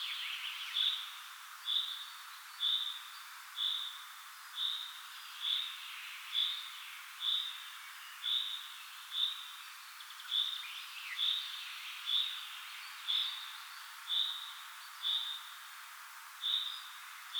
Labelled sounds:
Common Chaffinch (Fringilla coelebs)